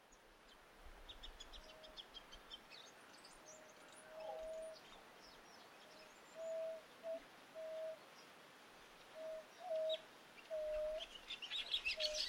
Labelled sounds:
Black-billed Wood Dove (Turtur abyssinicus)
- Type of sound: song
- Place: Simal, Fatick, Senegal
- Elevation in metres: 5
- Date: 2016-01-01 13:00
- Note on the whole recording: Single bird, singing three times